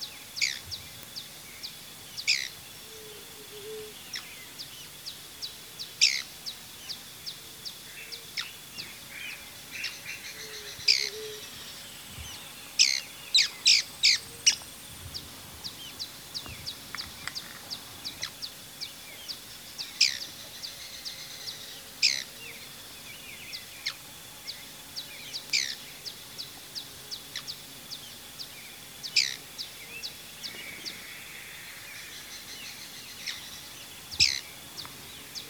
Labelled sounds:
Sclater's Tyrannulet (Phyllomyias sclateri)
- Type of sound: dawn song